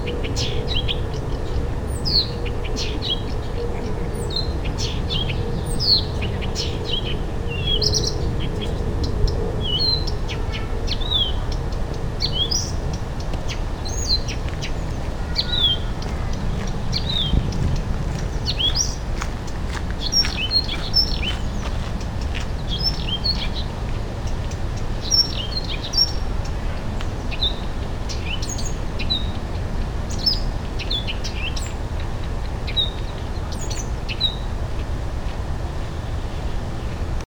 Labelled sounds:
Blyth's Reed Warbler (Acrocephalus dumetorum)
- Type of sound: song